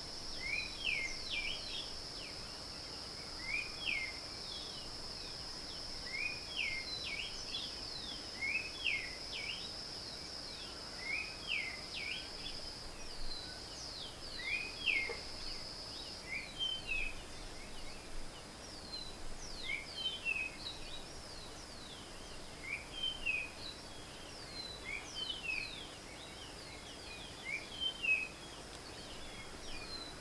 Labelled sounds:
Great Thrush (Turdus fuscater)